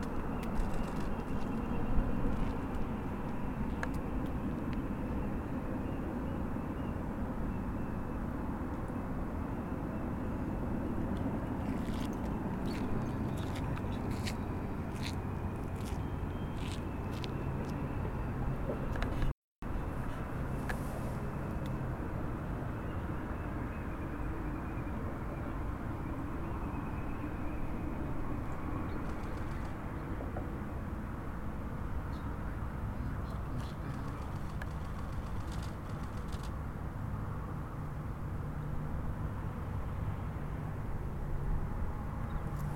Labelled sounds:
Yellow-crowned Night Heron (Nyctanassa violacea)
- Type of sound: call